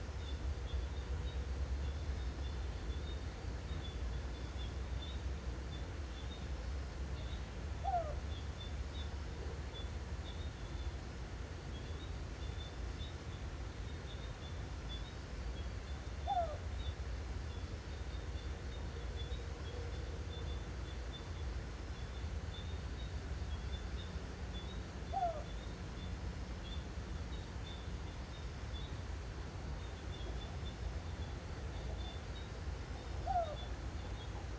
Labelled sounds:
Collared Scops Owl (Otus lettia)
- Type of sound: call